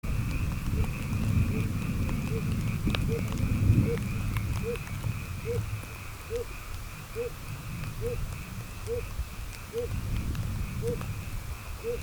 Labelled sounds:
Von Schrenck's Bittern (Ixobrychus eurhythmus)
- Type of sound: song
- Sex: male
- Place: Khasanskiy rayon, Primorskiy kray, Russian Federation
- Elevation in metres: 130
- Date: 2015-05-27 23:00